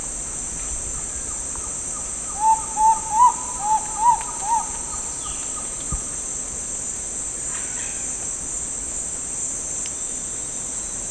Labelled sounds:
Spotted Antpitta (Hylopezus macularius)
- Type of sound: song
- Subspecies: macularius
- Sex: male
- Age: adult
- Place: Rio Cuieiras, Amazonas, Brazil
- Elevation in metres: 70
- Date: 2022-09-28 06:00